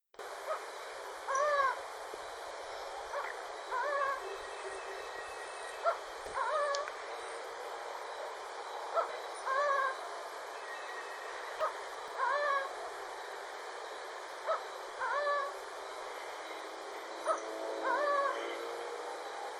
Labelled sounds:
Burrowing Owl (Athene cunicularia)
- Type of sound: call
- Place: Aeroporto Municipal de Ubatuba/SP - Brazil, Brazil
- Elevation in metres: 5
- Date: 2016-07-09 20:32
- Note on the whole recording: Indivíduo pousado num mourão do alambrado que cerca o Aeroporto Municipal da cidade . A ave estava a pouca distância e também muito tranquila , permitindo razoável aproximação . Após o uso de playback ela passou a vocalizar , emitindo este chamado e outro mais áspero, semelhante à uma Tyto alba furcata. Não há muitos detalhes acerca do local e clima, apenas que era um campo de aviação em área urbana , e era noite estrelada . Mesma ave da gravação XC420510